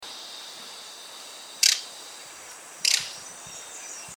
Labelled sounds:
Black Spinetail (Telacanthura melanopygia)
- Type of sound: flight call
- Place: Ankasa NR, Ghana
- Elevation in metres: 100
- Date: 2016-04-10